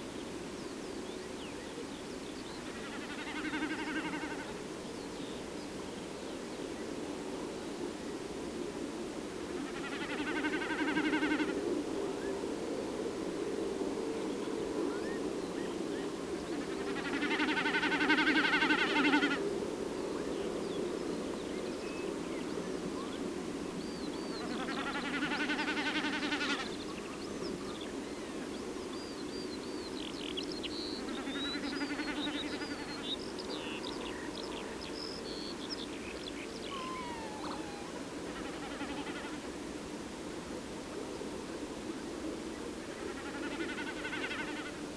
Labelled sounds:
Common Snipe (Gallinago gallinago)